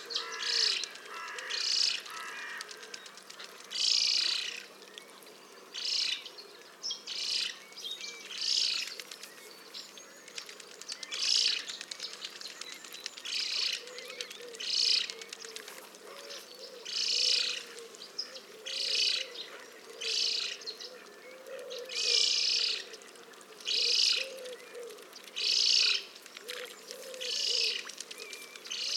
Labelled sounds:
Eurasian Spoonbill (Platalea leucorodia)
- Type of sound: call